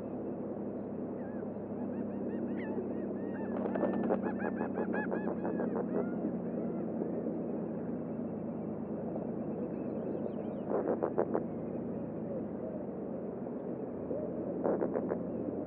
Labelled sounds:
Roseate Spoonbill (Platalea ajaja)
- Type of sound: call